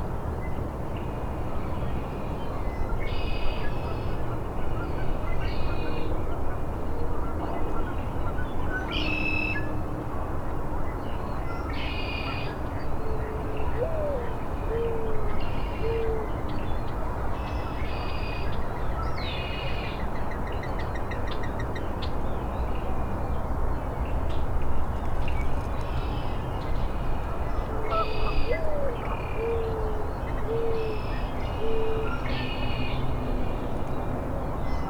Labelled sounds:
Mourning Dove (Zenaida macroura)
- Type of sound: song